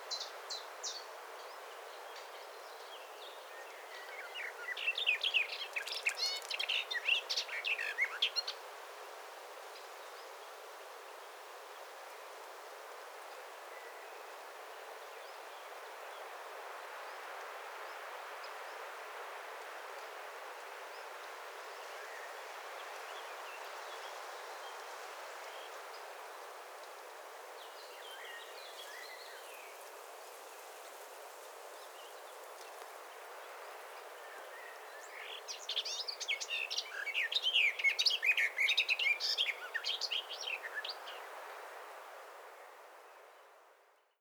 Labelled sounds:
Garden Warbler (Sylvia borin)
- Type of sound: song